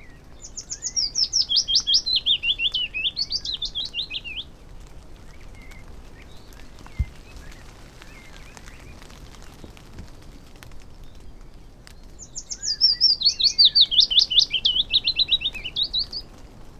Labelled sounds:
Willow Warbler (Phylloscopus trochilus)
- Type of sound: song